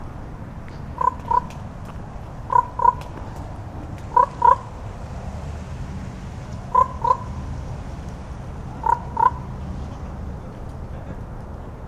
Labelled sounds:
Northern Raven (Corvus corax)
- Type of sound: call
- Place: Grand Canyon Village, Coconino County, Arizona, United States
- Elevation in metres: 2100
- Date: 2015-05-05 16:36
- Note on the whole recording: Recorded with Sennheiser ME64 /K6 and Olympus LS-14. Same individual as XC293941. Modifications: None